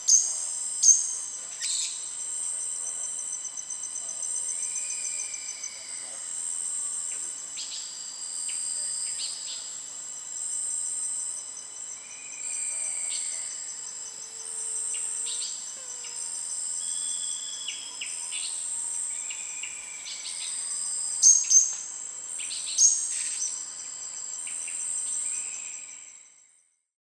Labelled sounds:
Edwards's Fig Parrot (Psittaculirostris edwardsii)
- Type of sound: Calls